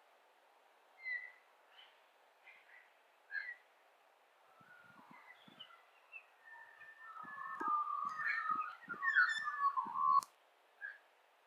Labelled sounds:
Australian Magpie (Gymnorhina tibicen)
- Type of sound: song